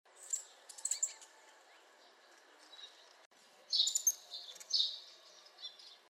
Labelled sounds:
Broad-billed Hummingbird (Cynanthus latirostris)
- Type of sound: call
- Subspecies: magicus
- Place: Alamos, Sonora, Mexico
- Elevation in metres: 300
- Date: 2018-07-25 13:24
- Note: interval shortened at 0:03